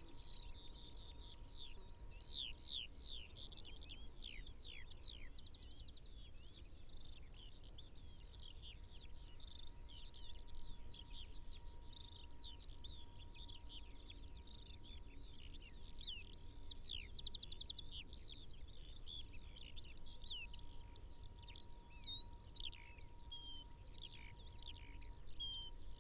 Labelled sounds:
Eurasian Skylark (Alauda arvensis)
- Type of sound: song